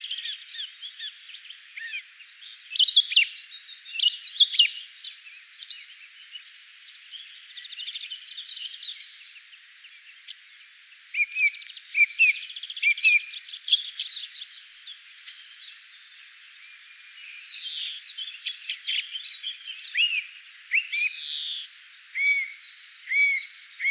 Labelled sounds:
Song Thrush (Turdus philomelos)
- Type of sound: song
- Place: Siebentischwald, Augsburg, Bavarian Swabia, Bavaria, Germany
- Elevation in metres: 500
- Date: 2011-07-06